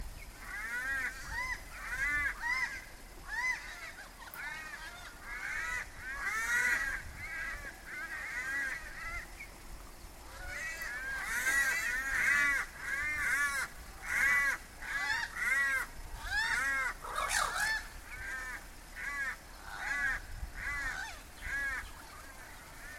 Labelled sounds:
Cuban Palm Crow (Corvus minutus)
- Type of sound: call
- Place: 3km south of Najasa, Camaguey, Cuba
- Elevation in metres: 123
- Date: 2010-12-07 17:47
- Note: perched calls